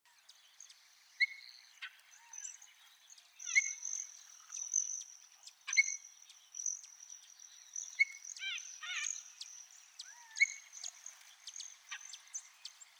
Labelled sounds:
Scott's Oriole (Icterus parisorum)
- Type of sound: call, song
- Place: Portal, Arizona, United States
- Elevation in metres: 1400
- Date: 2013-04-27 06:44
- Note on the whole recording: several types of calls from multiple birds; recording improves when the Broad-tailed Hummingbird departs; 2nd recording of these birds (near feeders)